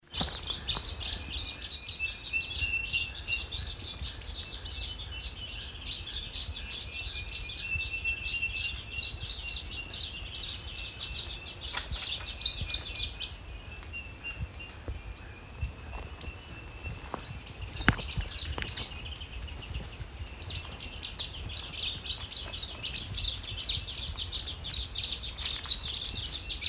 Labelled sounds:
Santa Marta Warbler (Myiothlypis basilica)
- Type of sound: call, duet
- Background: Aulacorhynchus prasinus (song), Synallaxis fuscorufa (song)
- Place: Magdalena: San Lorenzo ridge, Sierra Nevada de Santa Marta, Colombia
- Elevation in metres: 2650
- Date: 2007-02-22 10:10
- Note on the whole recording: Humid forest. Krabbe (2008) cut 3. Tape reference: A 313-323